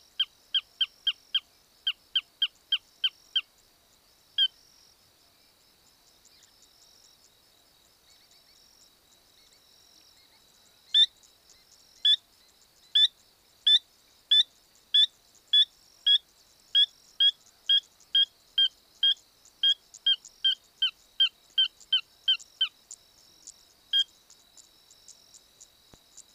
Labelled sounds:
Madagascar Flufftail (Sarothrura insularis)
- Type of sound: call